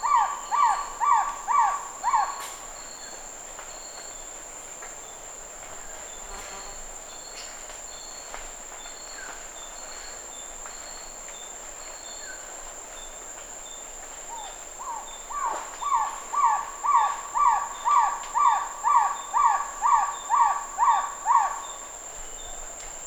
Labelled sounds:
Choco Trogon (Trogon comptus)
- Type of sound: song